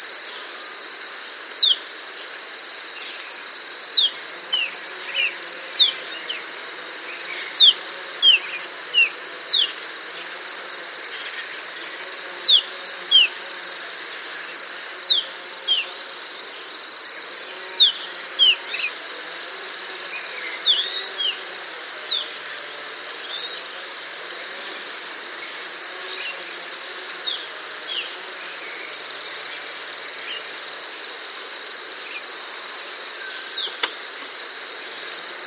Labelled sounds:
Scarlet-chested Sunbird (Chalcomitra senegalensis)
- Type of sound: call, song
- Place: Mullers Mountain Lodge, Lushoto, Tanga Region, Tanzania
- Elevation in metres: 1600
- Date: 2018-12-16 14:00